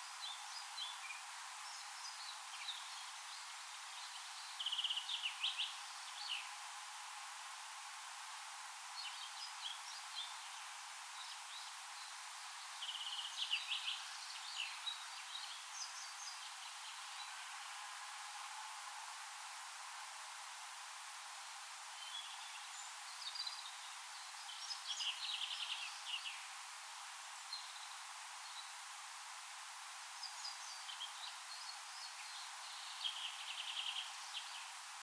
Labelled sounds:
Common Chaffinch (Fringilla coelebs)
- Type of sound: song